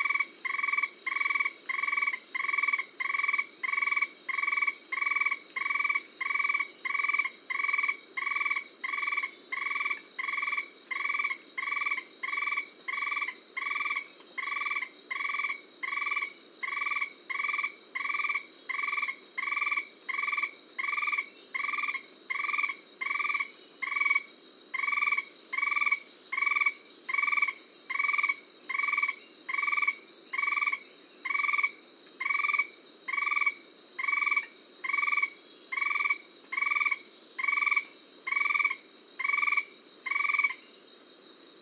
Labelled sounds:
Tatama Tapaculo (Scytalopus alvarezlopezi)
- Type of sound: song